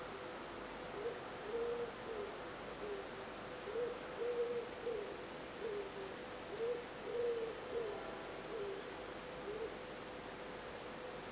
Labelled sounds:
Common Wood Pigeon (Columba palumbus)
- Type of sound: song
- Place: Wijk bij Duurstede, Utrecht, Netherlands
- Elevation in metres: 4
- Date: 2019-03-21 01:14
- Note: Nocturnal song. Recorded from backyard. Olympus LS12